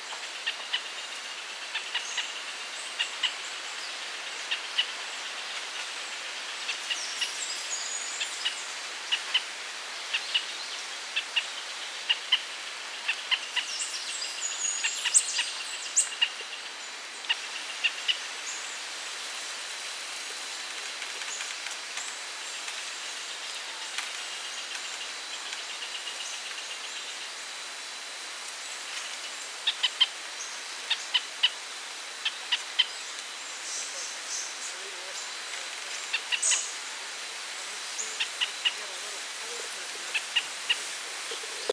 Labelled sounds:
Pinto's Spinetail (Synallaxis infuscata)
- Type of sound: song